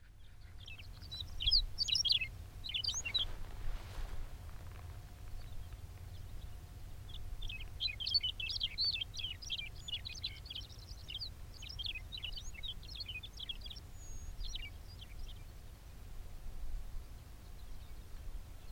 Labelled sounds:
Thick-billed Longspur (Rhynchophanes mccownii)
- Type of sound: song
- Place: Kevin Rim, Toole County, Montana, United States
- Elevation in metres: 1200
- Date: 2014-06-15 10:01